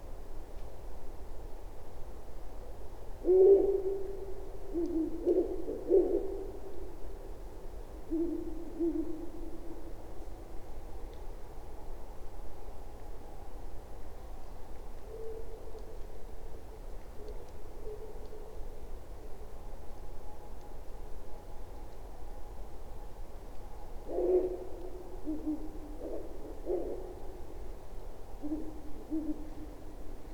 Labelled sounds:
Ural Owl (Strix uralensis)
- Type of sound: song